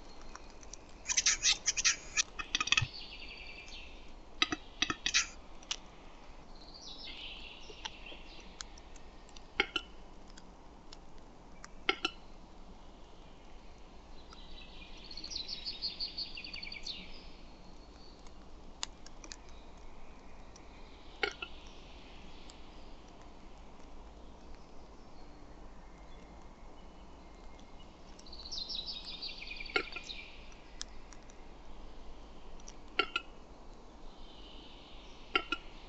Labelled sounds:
Western Capercaillie (Tetrao urogallus)